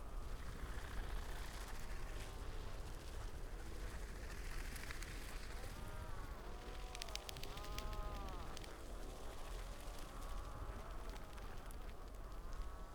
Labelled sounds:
Atlantic Puffin (Fratercula arctica)
- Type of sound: call